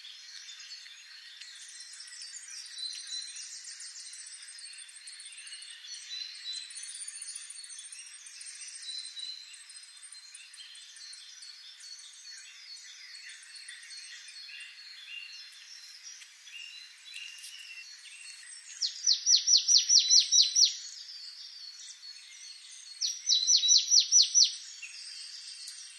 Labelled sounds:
Marsh Tit (Poecile palustris)